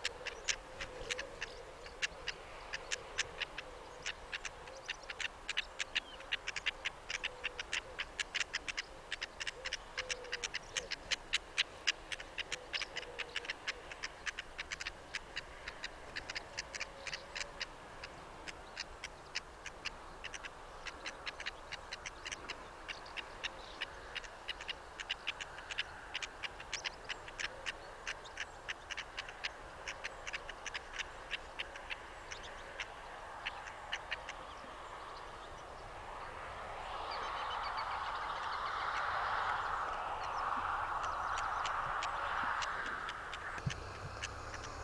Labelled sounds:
Grey Partridge (Perdix perdix)
- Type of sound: call
- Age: juvenile
- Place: Sandwich Bay, Kent, England, United Kingdom
- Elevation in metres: 0
- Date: 2015-08-08 08:00
- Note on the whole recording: anxiety calls from covey of 27 including 3 adults